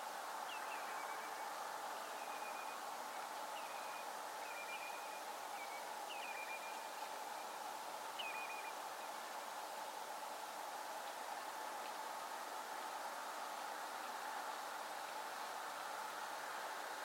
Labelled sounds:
Common Redshank (Tringa totanus)
- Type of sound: nocturnal flight call